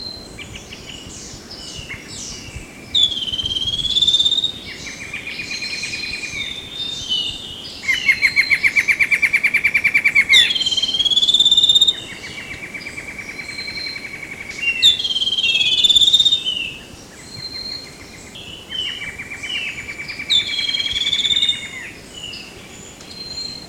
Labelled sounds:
Black-hooded Antshrike (Thamnophilus bridgesi)
- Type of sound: song
- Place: Manuel Antonio NP, Puntarenas, Costa Rica
- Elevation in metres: 0
- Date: 1991-12-25 07:00
- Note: ID certainty 100%. (Archiv. tape 21 side A track 15 seq. A)